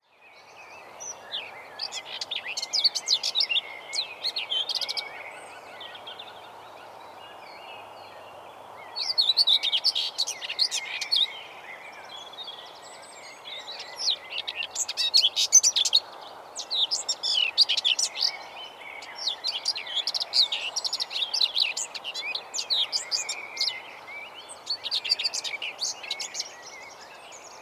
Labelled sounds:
Common Whitethroat (Curruca communis)
- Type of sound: song, subsong
- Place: Coombe Country park, Coventry, Warwickshire, England, United Kingdom
- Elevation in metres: 80
- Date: 2015-05-19 20:04
- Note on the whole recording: Immitations: Great Spotted Woodpecker 02:34.152, 03:58.839, 04:13.480, 04:37.695, 08:27.663, 08:30.730, 08:50.274, 08:56.111, 09:07.929 House Sparrow 04:31.941, 05:08.499, 06:24.620, 06:46.380, 07:46.310, 08:19.557, 10:17.040 European Robin 03:39.766, 04:31.561, 07:26.249, 07:29.246, 07:31.482, 07:41.143, 07:47.318, 10:14.783, 13:22.418, 18:25.956 Coal Tit 04:36.360, 10:36.637, 12:03.597, 18:26.473 House Martin 00:27.625, 04:38.819, 06:44.859, 09:01.953, 09:08.623, 13:24.344, 14:13.643 Great Tit 02:04.733, 04:39.766, 04:42.110, 08:08.206, 09:55.582, 10:53.523, 10:58.996, 11:11.215 Common Chaffinch 00:24.575, 04:45.313, 04:52.089, 06:20.251, 10:37.580 European Goldfinch 04:46.401, 07:15.671, 08:23.839, 08:32.392, 10:35.674, 10:54.073 Eurasian Wryneck 04:48.575 Common Starling (juveniles) 04:20.375, 04:50.741, 07:51.026, 08:07.892, 10:33.822, 14:45.930, 14:51.258, 14:58.591, 18:52.098 Common Blackbird 02:33.247, 03:44.387, 04:55.615, 06:01.720, 07:33.549, 08:20.090, 08:51.704, 09:52.072, 10:36.960, 10:41.482, 12:23.468, 12:26.878, 12:32.822, 13:28.775, 14:16.668, 14:23.608, 17:11.344 White Wagtail 02:19.631, 02:29.271, 04:56.309, 06:00.009, 09:13.691, 10:43.983, 11:16.399, 11:19.698, 12:02.886, 14:08.107, 15:08.111, 18:53.693, 18:55.061 Green Sandpiper 01:24.943, 05:01.480, 11:52.589 Long-tailed Tit 01:21.594, 05:03.981, 08:14.081, 10:32.243, 10:40.229, 13:54.780 Song Thrush 05:04.630 European Magpie 05:10.554, 05:58.281 Mistle Thrush 01:33.590, 05:11.422, 05:30.321, 06:05.796, 07:19.131, 07:25.005, 08:29.899, 08:41.598, 10:16.213, 10:30.023, 10:33.421, 11:50.944, 12:47.434, 18:28.759 Eurasian Blue Tit 01:48.624, 05:15.725, 05:22.004, 06:07.267, 07:32.082, 08:22.860, 09:45.587, 12:37.158, 14:52.176 Common Chiffchaff 03:48.000, 03:55.755, 06:09.003, 06:22.971, 07:25.319, 08:24.187, 10:15.229, 13:49.398 Common Swift 02:52.803, 03:27.134, 03:37.699, 06:11.343, 06:43.859, 06:56.057, 11:04.238, 11:09.731, 11:14.092, 11:24.546 European Green Woodpecker 06:19.846, 06:27.572, 09:49.195, 10:01.179, 15:00.208 Barn Swallow 06:23.690, 06:29.490, 06:49.960, 11:26.262, 14:15.696 Common Buzzard 07:16.118 European Greenfinch 07:32.553, 07:41.469, 07:50.431, 12:03.304, 13:22.885, 14:39.572, 14:45.314, 14:57.930, 18:51.308 Dunnock 07:45.777, 07:48.071, 16:59.133 Marsh Tit 07:50.745, 14:39.911, 14:45.616, 14:58.269, 18:51.808 Eurasian Skylark 08:28.072 Yellow Wagtail 13:48.170 Common Oystercatcher 15:07.065